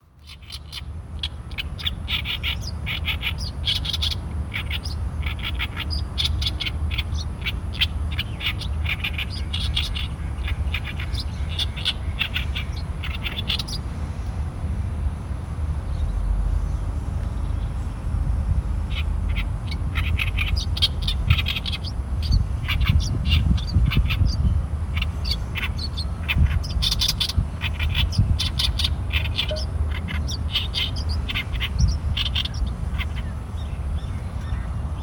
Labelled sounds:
Oriental Reed Warbler (Acrocephalus orientalis)
- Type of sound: song
- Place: Singapore
- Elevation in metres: 50
- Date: 2021-01-17 07:30